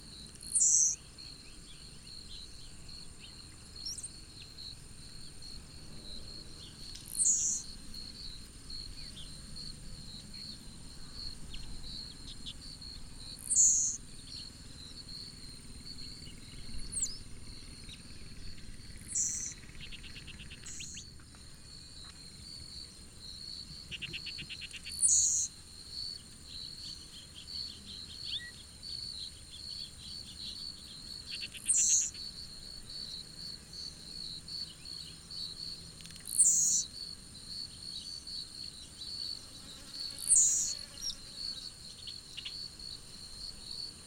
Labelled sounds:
Blue-black Grassquit (Volatinia jacarina)
- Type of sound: song
- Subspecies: splendens
- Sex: female
- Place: Privanzas Los Mochis Ahome, Sinaloa, Mexico
- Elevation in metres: 10
- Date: 2019-07-31 07:30
- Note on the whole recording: wildtronics mono amplified TAscam Dr05 Bird seen. All brown wings, no black